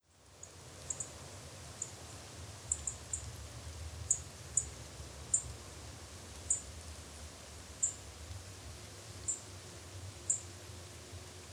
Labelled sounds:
Rustic Bunting (Emberiza rustica)
- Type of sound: call
- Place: Sönnerstgrundet, Umeå, Västerbottens län, Sweden
- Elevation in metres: 0
- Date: 2022-09-02 06:00